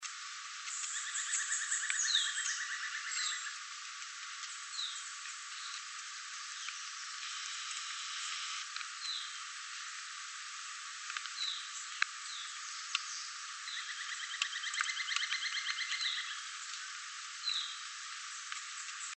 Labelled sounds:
Black-banded Woodcreeper (Dendrocolaptes picumnus)
- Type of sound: call, song
- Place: Brisas, Colombia
- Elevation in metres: 1400
- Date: 2021-10-23 06:00